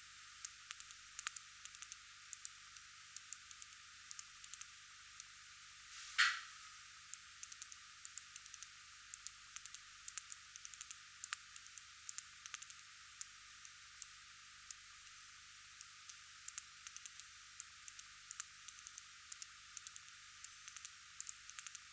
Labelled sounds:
Sickle-bearing Bush-cricket (Phaneroptera falcata)
- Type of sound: calling song